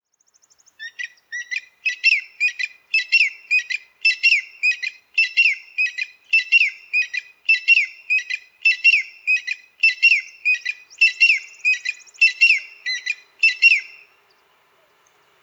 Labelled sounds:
Shelley's Francolin (Scleroptila shelleyi)
- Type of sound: call
- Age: adult
- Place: Albert Falls, Indlovu DC, KwaZulu-Natal, South Africa
- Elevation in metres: 700
- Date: 2022-08-13 07:30
- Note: Bird was calling from a mound right next to the road